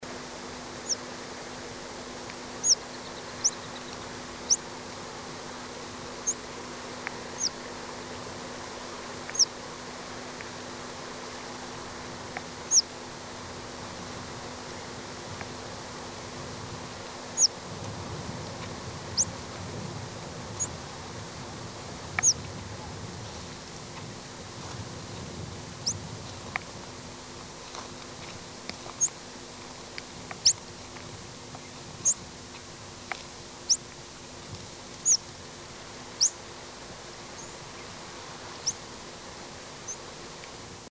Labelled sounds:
White-winged Diuca Finch (Diuca speculifera)
- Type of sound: calls from ground and in flight
- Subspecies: speculifera
- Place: La Paz: La Cumbre, near La Paz, Bolivia
- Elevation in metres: 4600
- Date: 1984-03-03